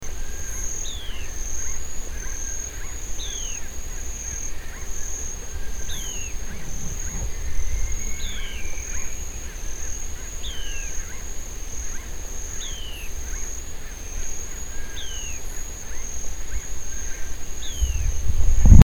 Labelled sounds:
Euler's Flycatcher (Lathrotriccus euleri)
- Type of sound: song
- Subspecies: euleri
- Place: Forestal Belga (Cruce Caballero), San Pedro, Misiones, Argentina
- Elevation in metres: 420
- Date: 2019-10-11 10:00
- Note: BLL517-01 "AVES ARGENTINAS/AOP Inventario Fauna"